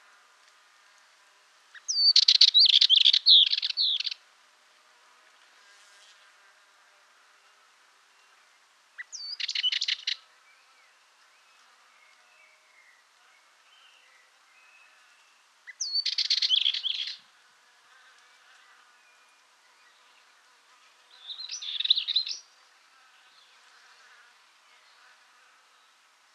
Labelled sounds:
Dartford Warbler (Curruca undata)
- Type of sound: song